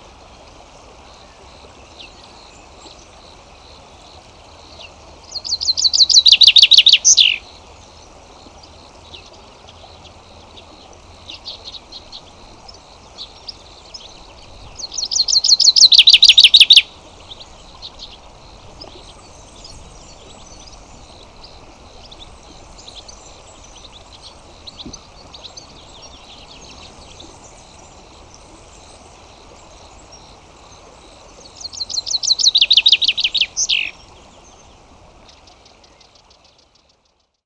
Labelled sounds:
Common Chaffinch (Fringilla coelebs)
- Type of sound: song